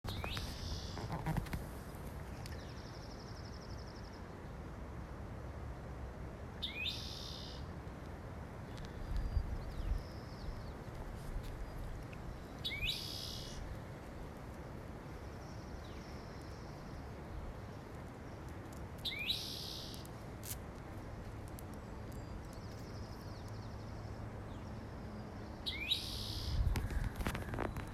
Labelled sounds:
Spotted Towhee (Pipilo maculatus)
- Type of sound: song
- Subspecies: orgonus
- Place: Manzanita, Tillamook County, Oregon, United States
- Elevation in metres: 10
- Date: 2021-06-01 08:00